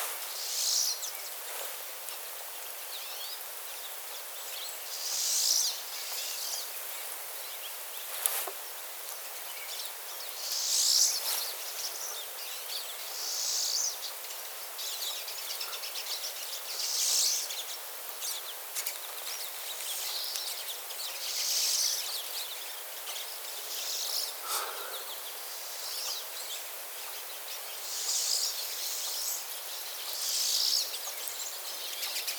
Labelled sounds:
Pine Siskin (Spinus pinus)
- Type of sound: call
- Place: Iekel Rd, Hastings County, Ontario, Canada
- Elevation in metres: 360
- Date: 2023-12-25 13:00